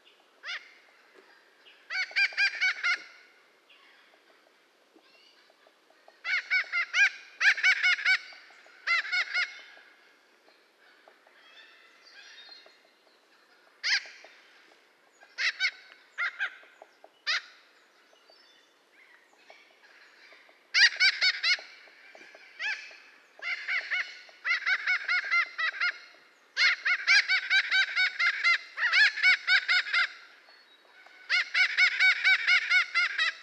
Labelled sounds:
Thick-billed Parrot (Rhynchopsitta pachyrhyncha)
- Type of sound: call